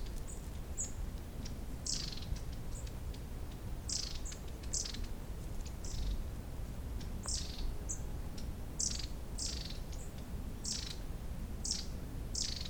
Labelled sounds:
Long-tailed Tit (Aegithalos caudatus)
- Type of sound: call